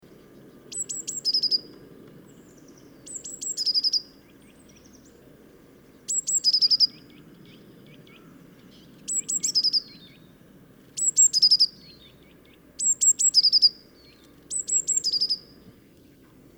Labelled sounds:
Eurasian Blue Tit (Cyanistes caeruleus)
- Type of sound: song
- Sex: male
- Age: adult
- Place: Helgøya, Ringsaker, Hedmark, Norway
- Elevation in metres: 280
- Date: 2022-03-21 12:33